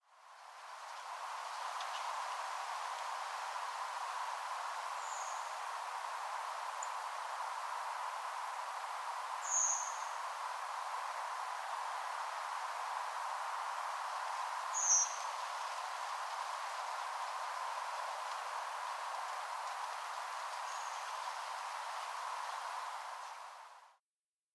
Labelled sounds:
Redwing (Turdus iliacus)
- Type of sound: nocturnal flight call
- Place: Stockholm, Stockholm Municipality, Stockholms län, Sweden
- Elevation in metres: 40
- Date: 2020-09-21 04:30